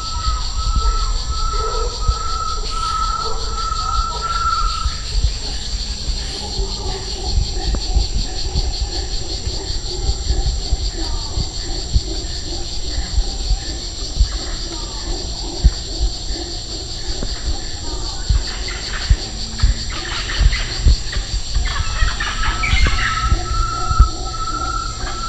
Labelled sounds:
Great Tinamou (Tinamus major)
- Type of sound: song